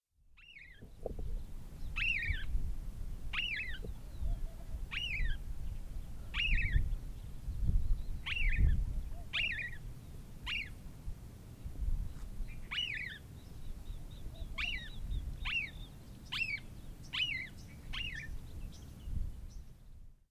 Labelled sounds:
Grey Hypocolius (Hypocolius ampelinus)
- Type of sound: call
- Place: Lulu Island, Abu Dhabi, United Arab Emirates
- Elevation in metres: 0
- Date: 2015-11-20 10:00